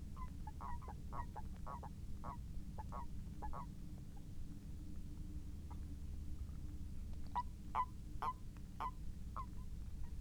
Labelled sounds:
Common Toad (Bufo bufo)
- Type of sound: advertisement call